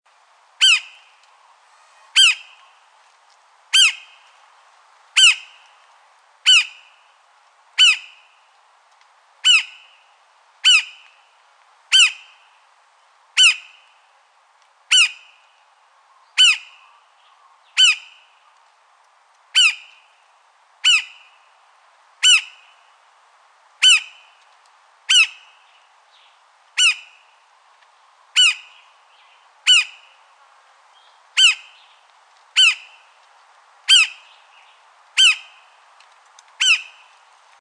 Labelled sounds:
Fernandina's Flicker (Colaptes fernandinae)
- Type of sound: song
- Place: Sopillar, Matanzas Province, Cuba
- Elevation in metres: 15
- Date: 2011-04-01 11:00